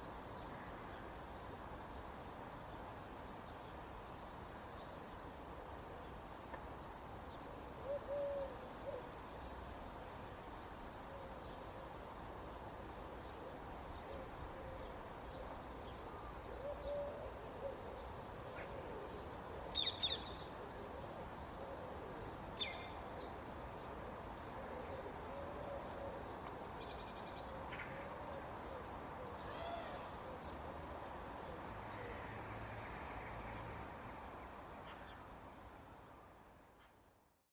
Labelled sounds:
Rose-ringed Parakeet (Psittacula krameri)